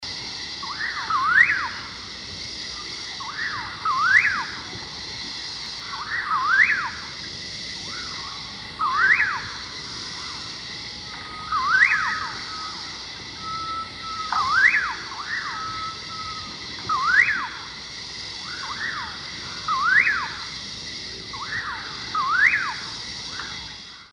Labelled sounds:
Pauraque (Nyctidromus albicollis)
- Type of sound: song
- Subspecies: albicollis
- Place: Reserva Extrativista Alto Juruá. Lago Acuriá, Brazil
- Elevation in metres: 225
- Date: 1999-09-23 22:00
- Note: From window of alojamento in school building